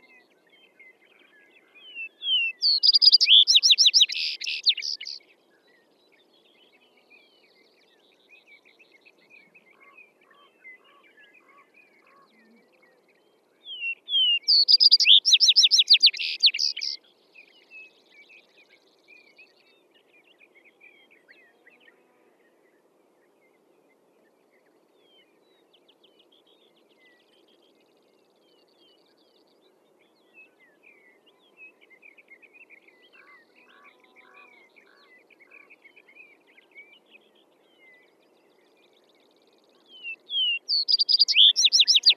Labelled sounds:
Vesper Sparrow (Pooecetes gramineus)
- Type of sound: song